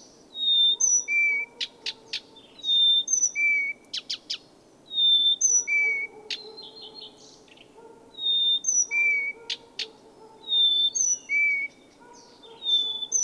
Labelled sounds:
Blyth's Reed Warbler (Acrocephalus dumetorum)